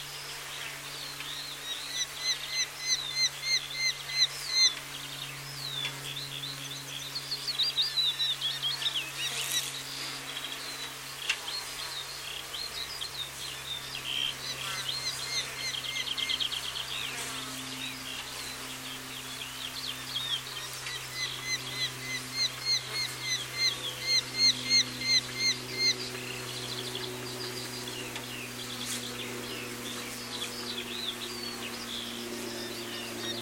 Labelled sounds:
Eurasian Hobby (Falco subbuteo)